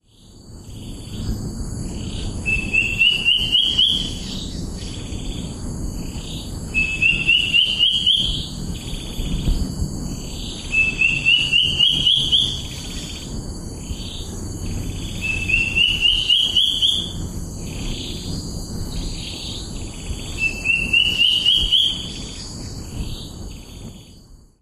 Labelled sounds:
Square-tailed Drongo-Cuckoo (Surniculus lugubris)
- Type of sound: song
- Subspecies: brachyurus
- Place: Central Catchment Nature Reserve, Singapore
- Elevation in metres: 60
- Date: 2012-07-29 10:00